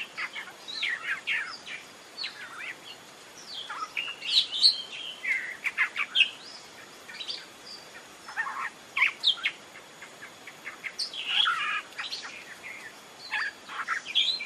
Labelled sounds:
Long-tailed Mockingbird (Mimus longicaudatus)